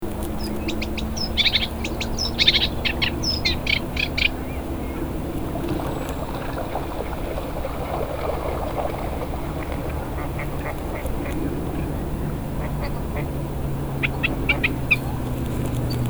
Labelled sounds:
Eurasian Reed Warbler (Acrocephalus scirpaceus)
- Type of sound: song
- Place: Vogelplas Starrevaart, Leidschendam, ZH, Netherlands
- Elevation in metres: 0
- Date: 2010-06-05 16:30